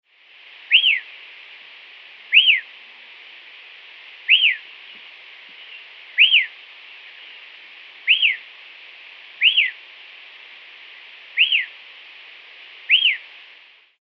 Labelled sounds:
Chilean Elaenia (Elaenia chilensis)
- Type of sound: song
- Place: PN Lago Puelo, Chubut, Argentina